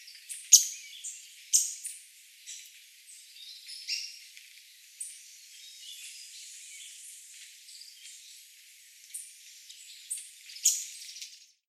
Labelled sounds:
Scaly-throated Foliage-gleaner (Anabacerthia variegaticeps)
- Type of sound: call
- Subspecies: temporalis
- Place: Mindo, Pichincha, Ecuador
- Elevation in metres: 1200
- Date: 2015-02-02 09:30